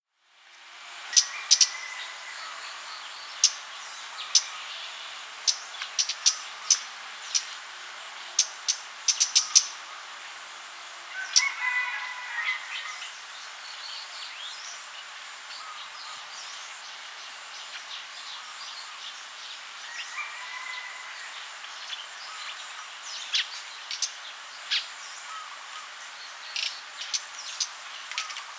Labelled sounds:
Scarlet-backed Flowerpecker (Dicaeum cruentatum)
- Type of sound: call
- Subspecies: cruentatum
- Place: Pha Chang Park, Wiang Chai District, Chiang Rai, Thailand
- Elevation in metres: 400
- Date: 2023-12-23 11:00